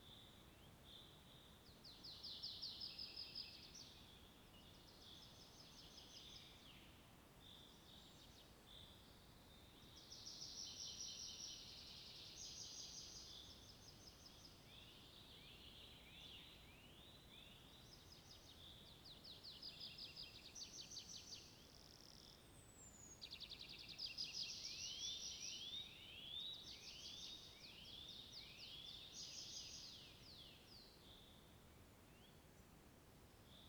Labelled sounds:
Tree Pipit (Anthus trivialis)
- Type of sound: song